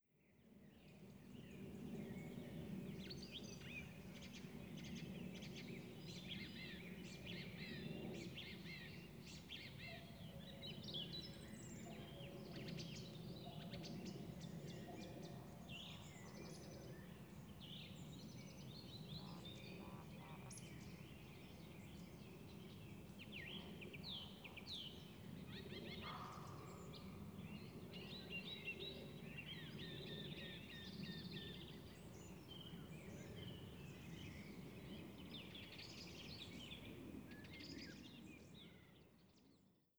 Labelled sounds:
Eurasian Woodcock (Scolopax rusticola)
- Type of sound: song
- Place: Naturpark Stromberg-Heuchelberg, Baden-Württemberg, Germany
- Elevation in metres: 300
- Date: 2023-05-18 21:28